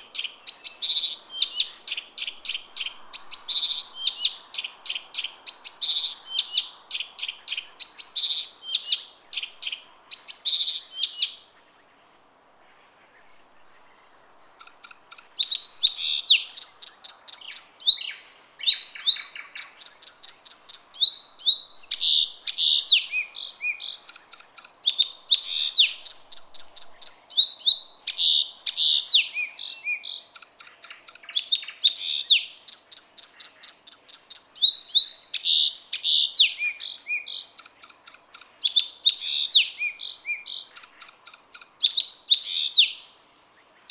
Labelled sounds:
Blyth's Reed Warbler (Acrocephalus dumetorum)